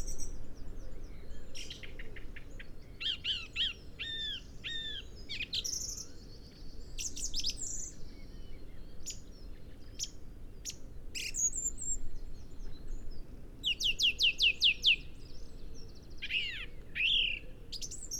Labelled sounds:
Song Thrush (Turdus philomelos)
- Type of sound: song